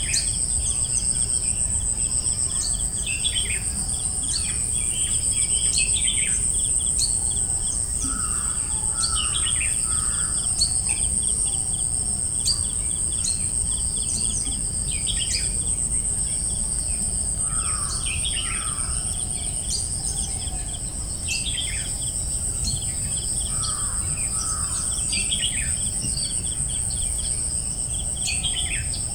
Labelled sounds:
Forest Wagtail (Dendronanthus indicus)
- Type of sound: call
- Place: IIT Madras, Chennai, Tamil Nadu, India
- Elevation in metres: 10
- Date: 2015-10-10 06:30